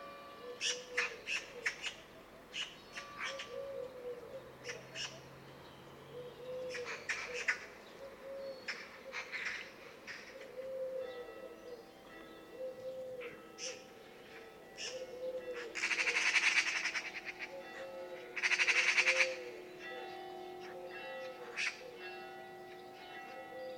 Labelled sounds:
Eurasian Magpie (Pica pica)
- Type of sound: call